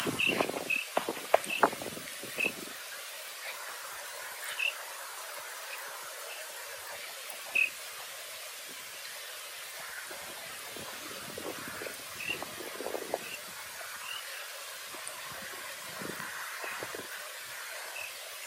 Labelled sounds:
Pectoral Sandpiper (Calidris melanotos)
- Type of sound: call, flight call
- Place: Ancum, North Ronaldsay, Orkney, Scotland, United Kingdom
- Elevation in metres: 10
- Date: 2023-09-05 12:00